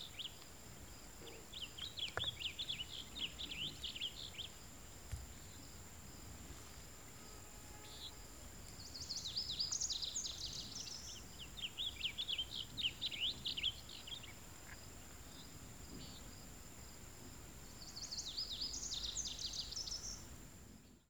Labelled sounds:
Blue Grosbeak (Passerina caerulea)
- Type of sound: song